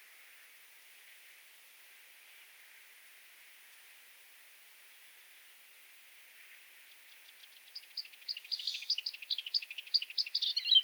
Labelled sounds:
Melodious Warbler (Hippolais polyglotta)
- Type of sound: song